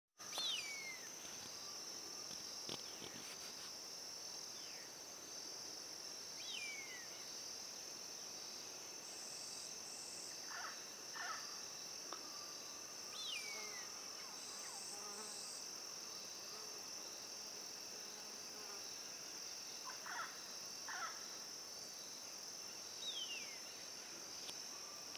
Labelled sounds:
Grey-lined Hawk (Buteo nitidus)
- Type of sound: call
- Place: Senador Guiomard, Rio Branco, State of Acre, Ramal do Japones, Margem direita do rio Acre, Brazil
- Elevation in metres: 200
- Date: 2015-09-07 07:30